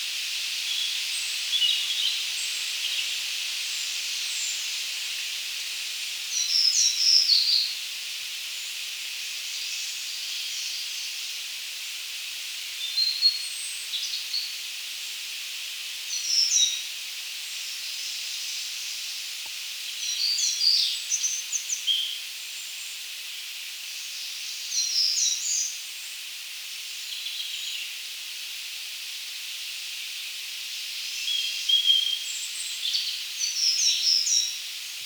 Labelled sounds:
Semicollared Flycatcher (Ficedula semitorquata)
- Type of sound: song